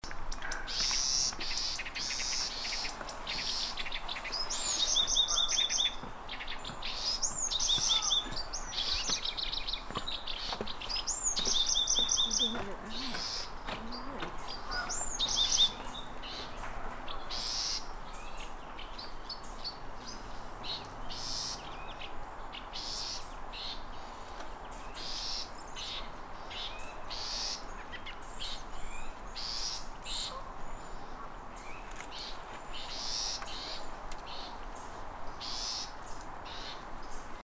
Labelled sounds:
Bewick's Wren (Thryomanes bewickii)